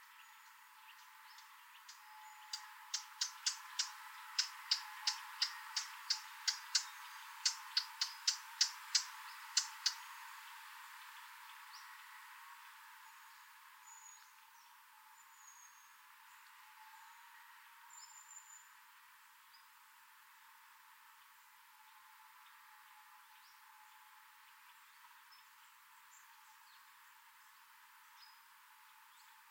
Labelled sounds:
Eurasian Wren (Troglodytes troglodytes)